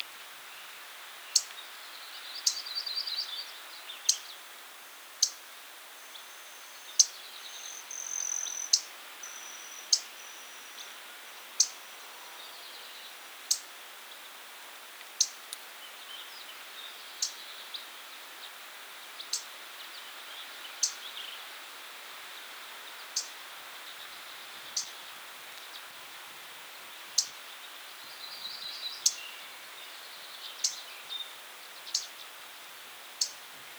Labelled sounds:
MacGillivray's Warbler (Geothlypis tolmiei)
- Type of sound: call
- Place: Telluride, San Miguel County, Colorado, United States
- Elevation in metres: 2700
- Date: 2016-05-22 08:28
- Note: A MacGillivray's Warbler calling from a thicket in an aspen grove at the Deep Creek nature trail